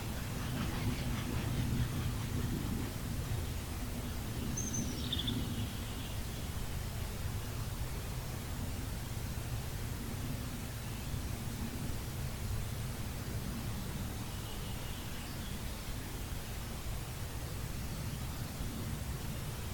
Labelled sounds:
European Crested Tit (Lophophanes cristatus)
- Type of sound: call